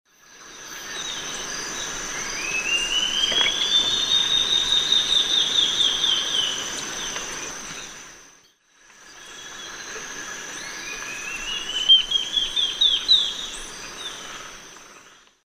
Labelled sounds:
Olivaceous Woodcreeper (Sittasomus griseicapillus)
- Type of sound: song
- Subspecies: amazonus
- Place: Napo: km 11.6 Narupa-Loreto road, Ecuador
- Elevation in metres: 1135